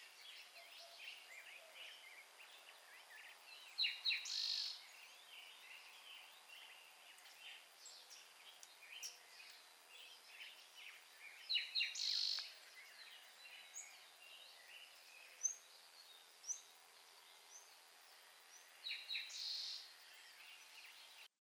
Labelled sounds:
Spotted Towhee (Pipilo maculatus)
- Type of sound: song